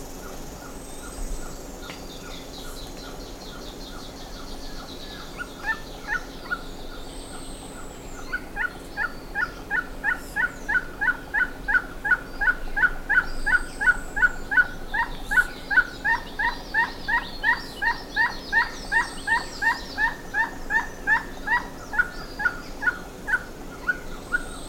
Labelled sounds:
Andean Guan (Penelope montagnii)
- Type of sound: call